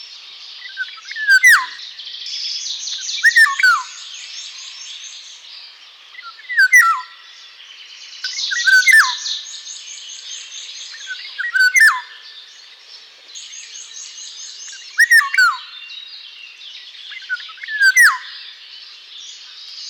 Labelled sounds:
Eurasian Golden Oriole (Oriolus oriolus)
- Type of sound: song
- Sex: male
- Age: adult
- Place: Lussat, Creuse, Nouvelle-Aquitaine, France
- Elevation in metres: 380
- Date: 2021-05-29 05:45